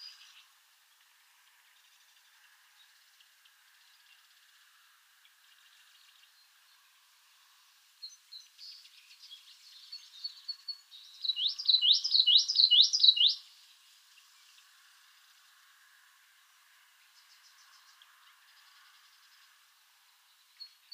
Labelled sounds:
Common Yellowthroat (Geothlypis trichas)
- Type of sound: song